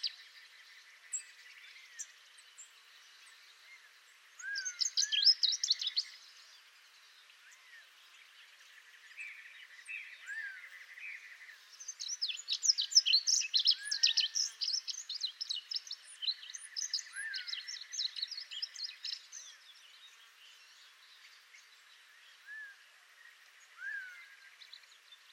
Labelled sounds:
Lazuli Bunting (Passerina amoena)
- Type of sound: song